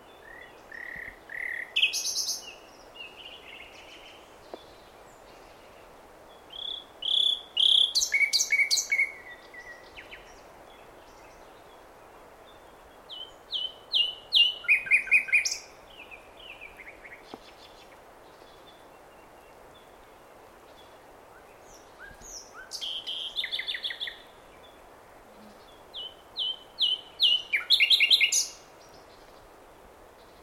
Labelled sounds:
Common Nightingale (Luscinia megarhynchos)
- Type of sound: song